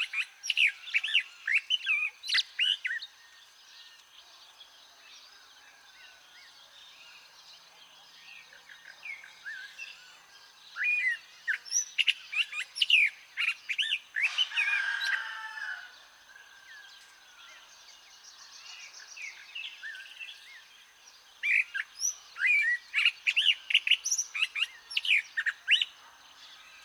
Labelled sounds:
Curve-billed Thrasher (Toxostoma curvirostre)
- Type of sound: song